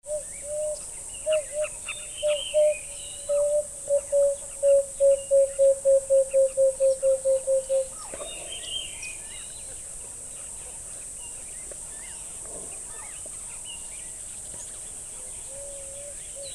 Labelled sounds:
Emerald-spotted Wood Dove (Turtur chalcospilos)
- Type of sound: Call
- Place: South Luangwa National Park Kapamba, Zambia
- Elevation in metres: 510
- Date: 2006-10-25 14:00